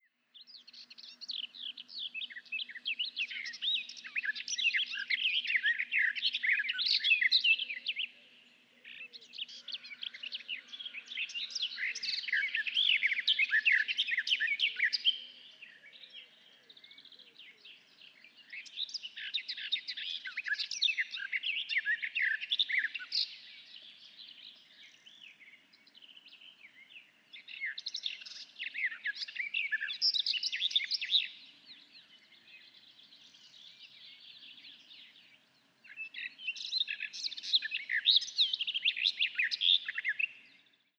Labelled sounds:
Garden Warbler (Sylvia borin)
- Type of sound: song
- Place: Karlsvik, Obbola, Västerbottens län, Sweden
- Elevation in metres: 0
- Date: 2022-06-21 07:00